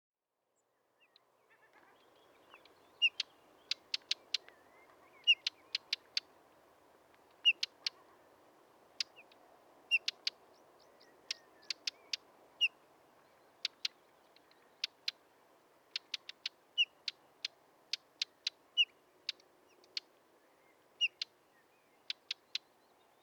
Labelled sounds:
Whinchat (Saxicola rubetra)
- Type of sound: alarm call
- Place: Kråks skjutfält, Karlsborg, Västergötland, Sweden
- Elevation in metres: 100
- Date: 2015-07-01 20:24